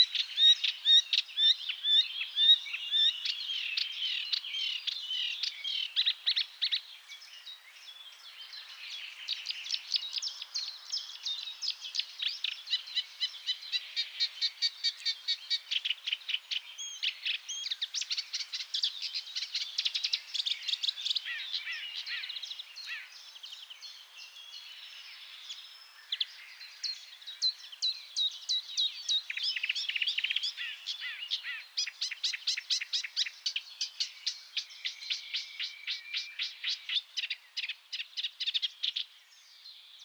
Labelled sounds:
Eurasian Reed Warbler (Acrocephalus scirpaceus)
- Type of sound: song